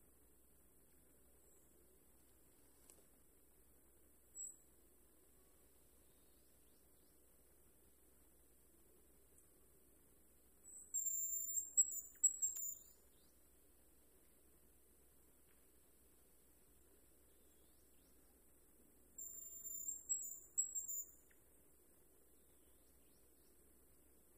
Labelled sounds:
Hazel Grouse (Tetrastes bonasia)
- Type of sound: song